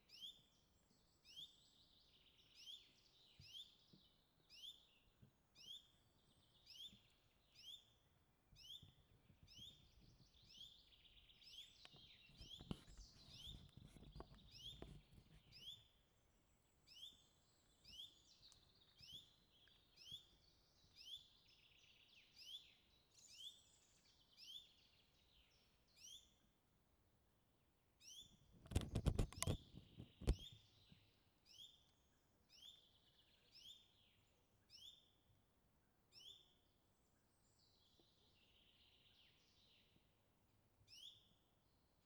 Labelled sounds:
Common Chaffinch (Fringilla coelebs)